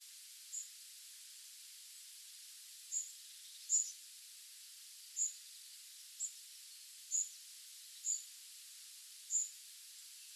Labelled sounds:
Eurasian Wren (Troglodytes troglodytes)
- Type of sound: begging call
- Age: juvenile
- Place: Siebentischwald, Augsburg, Bavarian Swabia, Bavaria, Germany
- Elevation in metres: 500
- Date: 2014-06-28 10:30
- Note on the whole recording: in mixed forest, 20 m nearby a little creek - sound was trapped ...this ID belongs to XC188293,XC188294,XC188295,XC188296,XC188297,XC188298,XC188299